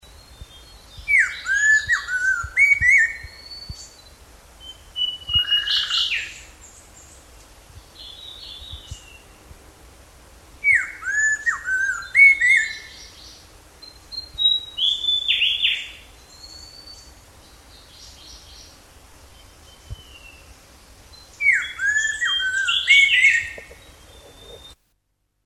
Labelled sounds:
Grey-sided Laughingthrush (Pterorhinus caerulatus)
- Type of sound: song
- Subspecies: latifrons
- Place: Yunfeng Shan, Yunnan, China
- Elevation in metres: 2000
- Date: 2005-05-15